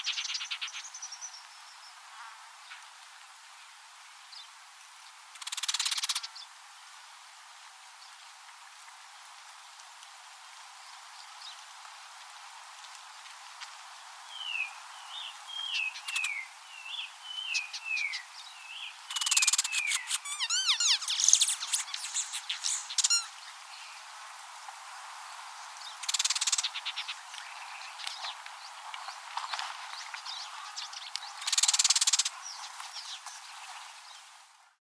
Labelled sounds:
Little Weaver (Ploceus luteolus)
- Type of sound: song